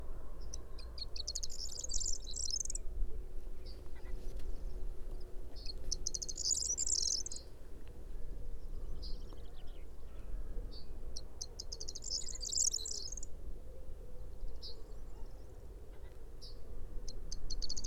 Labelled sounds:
Corn Bunting (Emberiza calandra)
- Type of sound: call, flight call, song
- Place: Ryedale District (near West Lutton), North Yorkshire, England, United Kingdom
- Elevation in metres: 90
- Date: 2015-03-14 08:38